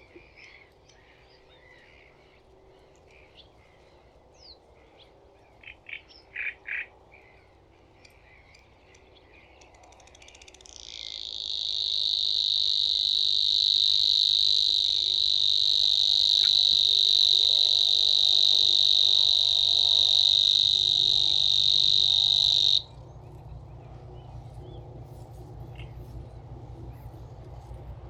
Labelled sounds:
Savi's Warbler (Locustella luscinioides)
- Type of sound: song